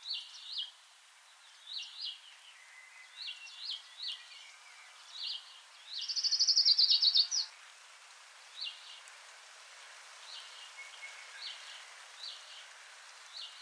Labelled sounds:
Colima Warbler (Leiothlypis crissalis)
- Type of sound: song